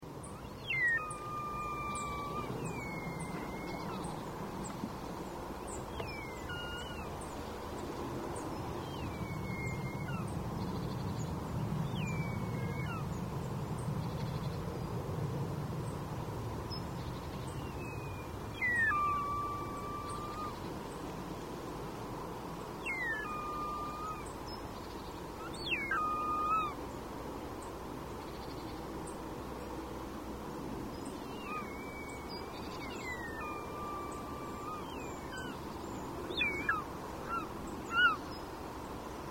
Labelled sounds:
Short-toed Snake Eagle (Circaetus gallicus)
- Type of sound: flight call
- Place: Torrent del Castell, PN.Montserrat, Spain
- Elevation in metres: 440
- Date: 2017-03-19 11:30
- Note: 3 individuals in flight